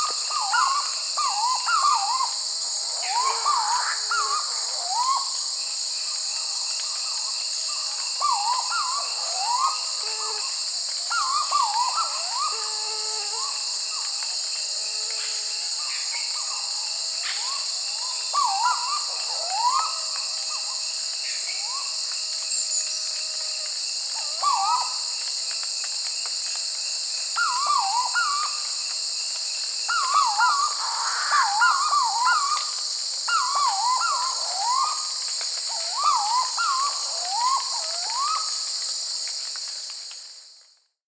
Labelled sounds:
Purple-throated Fruitcrow (Querula purpurata)
- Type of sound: song
- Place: Reserva Natural Palmarí, Rio Javarí, AM, Brazil
- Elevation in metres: 80
- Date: 2018-10-14 09:00